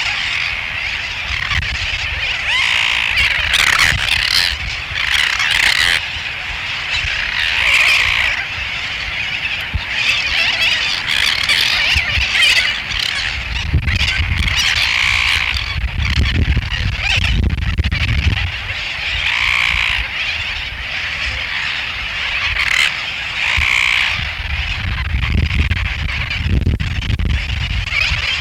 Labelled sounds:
Sooty Tern (Onychoprion fuscatus)
- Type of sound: pandemonium